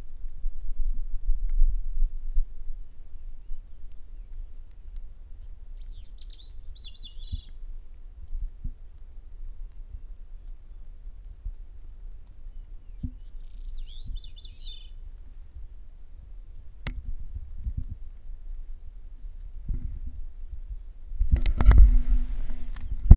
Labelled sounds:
Grey-cheeked Thrush (Catharus minimus)